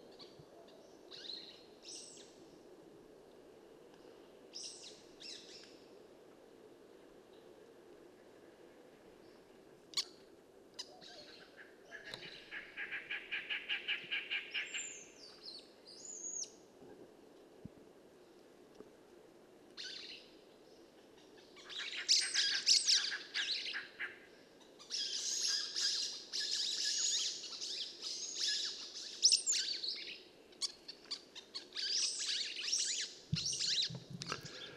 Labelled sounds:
Sulphur-bellied Flycatcher (Myiodynastes luteiventris)
- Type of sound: call